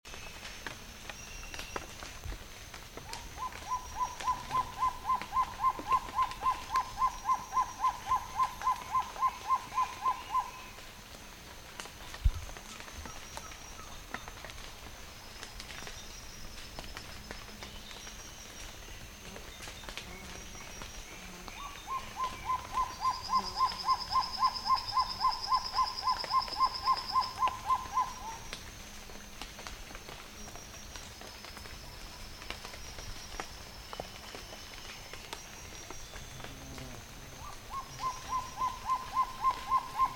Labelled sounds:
Green-backed Trogon (Trogon viridis)
- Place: PNN Chiribiquete, mesay Alto, Colombia
- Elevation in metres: 350
- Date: 2000-01-01